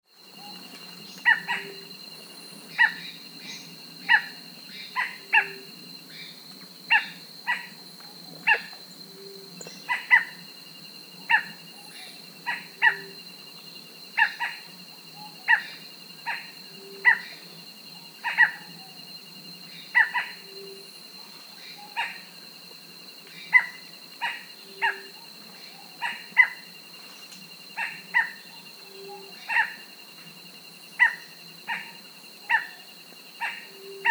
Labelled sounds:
Barred Forest Falcon (Micrastur ruficollis)
- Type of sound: call
- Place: RNA Arrierito Antioqueño, Anorí, Antioquia, Colombia
- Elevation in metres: 1800
- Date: 2017-01-24 07:18